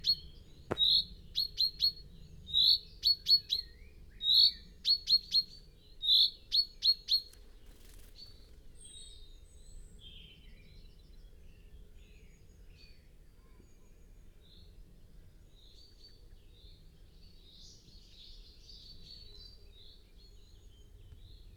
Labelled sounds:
Common Chaffinch (Fringilla coelebs)
- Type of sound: call
- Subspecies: coelebs
- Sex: male
- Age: adult
- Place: Ryedale District, (near West Lutton), North Yorkshire, England, United Kingdom
- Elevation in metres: 100
- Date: 2019-06-22 07:53
- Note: Chaffinch call ... not filtered ... parabolic ... background noise ... bird called then noticed there was a tawny owl a metre away from it